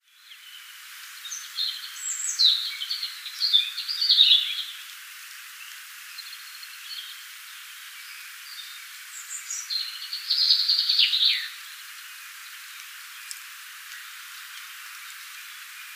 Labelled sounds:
European Robin (Erithacus rubecula)
- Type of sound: song
- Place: Riesewohld, Dithmarschen, Schleswig-Holstein, Germany
- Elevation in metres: 30
- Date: 2011-05-08